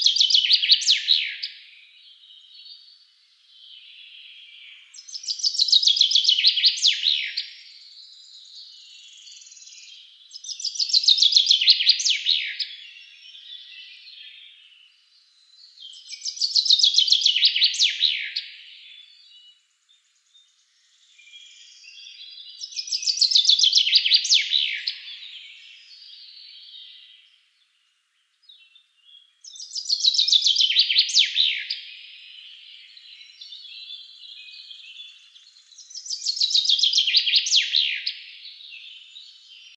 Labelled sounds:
Common Chaffinch (Fringilla coelebs)
- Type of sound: song